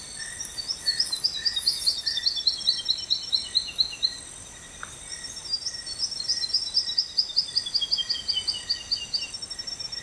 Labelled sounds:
White-breasted Nigrita (Nigrita fusconotus)
- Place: Bakoumba, Lekoko, Haut-Ogooue, Gabon
- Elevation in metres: 650
- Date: 2021-08-22 17:05
- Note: From a secondary forest